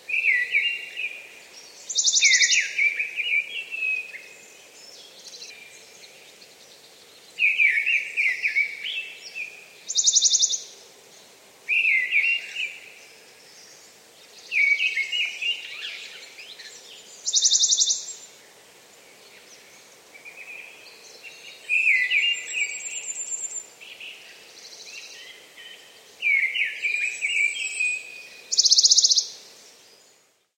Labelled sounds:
Western Bonelli's Warbler (Phylloscopus bonelli)
- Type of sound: song